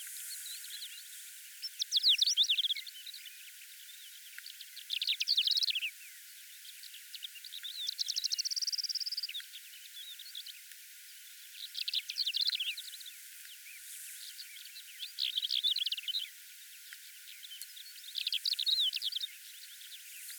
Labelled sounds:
Greater Short-toed Lark (Calandrella brachydactyla)
- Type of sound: song